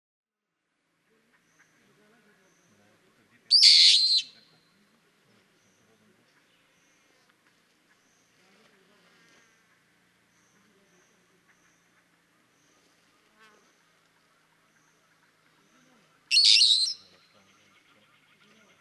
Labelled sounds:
Red-bellied Parrot (Poicephalus rufiventris)
- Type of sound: call
- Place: Sof Omar, Ethiopia
- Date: 2015-12-11 15:00